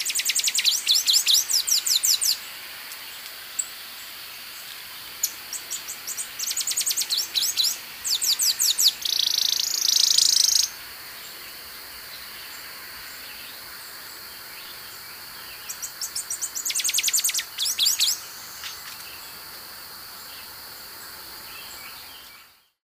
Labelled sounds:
Worm-eating Warbler (Helmitheros vermivorum)
- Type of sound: song